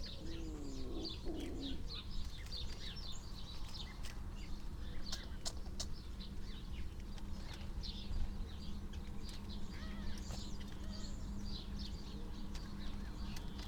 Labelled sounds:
Common Starling (Sturnus vulgaris)